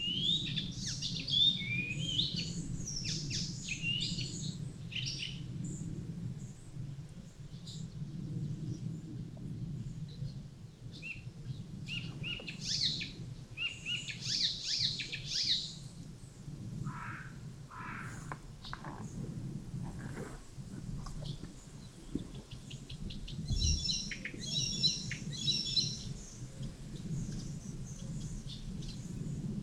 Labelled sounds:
Icterine Warbler (Hippolais icterina)
- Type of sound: song